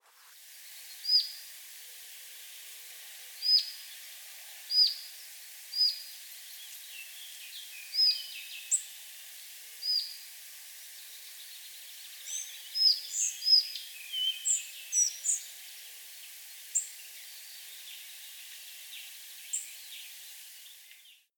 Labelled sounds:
Collared Flycatcher (Ficedula albicollis)
- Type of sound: alarm call, subsong
- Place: Åhsbergska Hagen - Visby, Gotland, Sweden
- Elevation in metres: 10
- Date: 2019-05-16 06:45